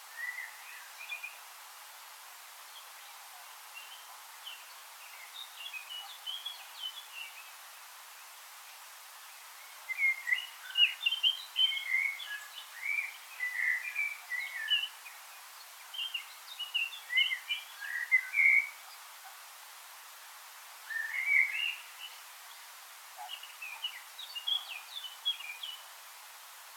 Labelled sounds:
Eurasian Blackcap (Sylvia atricapilla)
- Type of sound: song